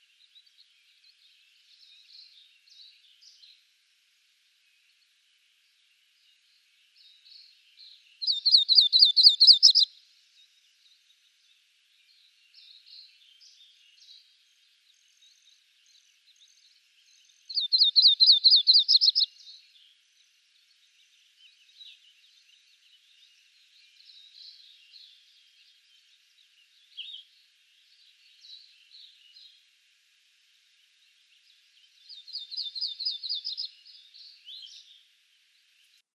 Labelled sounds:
Audubon's Warbler (Setophaga auduboni)
- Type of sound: song